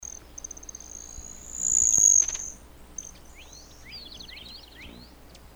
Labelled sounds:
Broad-tailed Hummingbird (Selasphorus platycercus)
- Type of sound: display, wing whine
- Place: Portal, Arizona, United States
- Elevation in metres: 1400
- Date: 2013-04-20 06:57
- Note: One display dive